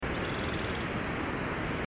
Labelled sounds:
Southern Bristle Tyrant (Pogonotriccus eximius)
- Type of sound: call
- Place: Misiones; Parque Nacional Iguazu, Argentina
- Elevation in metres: 190
- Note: Previously published on AVoCet as AV8017. Certainty: 100%. ID determined by: not specifically indicated; recordist normally sees birds recorded and indicates if any question; matches knowns. GPS: Google Earth. could be song